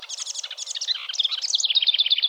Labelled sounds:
House Wren (Troglodytes aedon)
- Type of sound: song
- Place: Prairieville (near Delton), Barry County, Michigan, United States
- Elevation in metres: 300
- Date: 2012-05-08 11:00